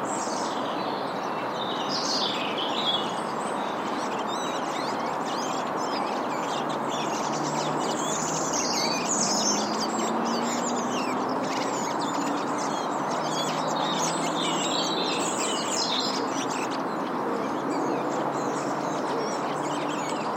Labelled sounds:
Redwing (Turdus iliacus)